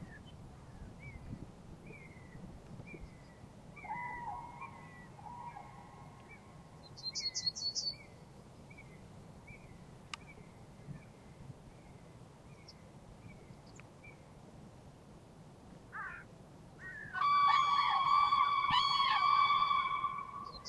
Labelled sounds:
Common Crane (Grus grus)
- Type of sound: call